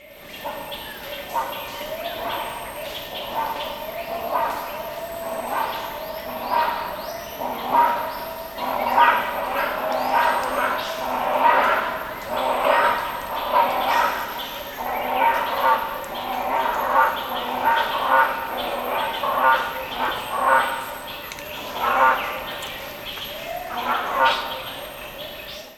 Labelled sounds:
Great Hornbill (Buceros bicornis)
- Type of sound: flight call
- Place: KM 16-18, Kaengkrachan NP, Thailand
- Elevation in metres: 380
- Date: 2014-07-25 06:00